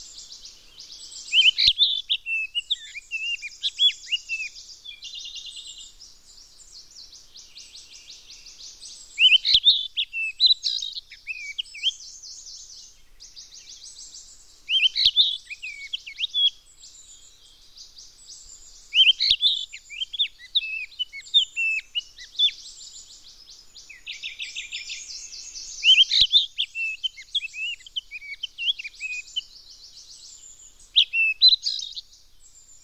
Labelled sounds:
Green-backed Flycatcher (Ficedula elisae)
- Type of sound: song